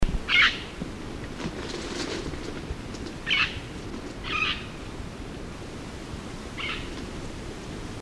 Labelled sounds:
White-capped Parrot (Pionus seniloides)
- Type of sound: call
- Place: Imbabura: 10 km NW Cuellaje, Cord. de Toisan, Ecuador
- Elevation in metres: 3050
- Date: 1991-09-13 7:30